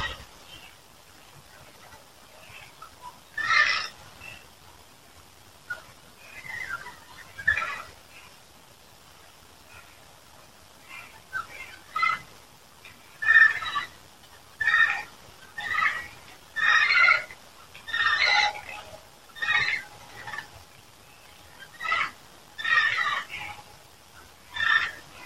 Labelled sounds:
Eurasian Jay (Garrulus glandarius)